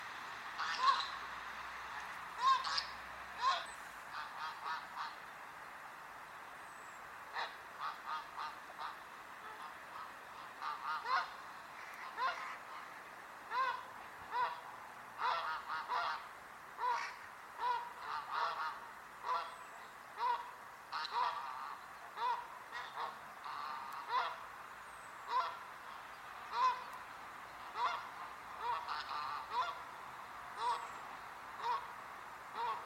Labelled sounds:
Canada Goose (Branta canadensis)
- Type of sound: call
- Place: Genneper Parken, Eindhoven, Noord-Brabant, Netherlands
- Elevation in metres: 20
- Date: 2021-09-22 11:11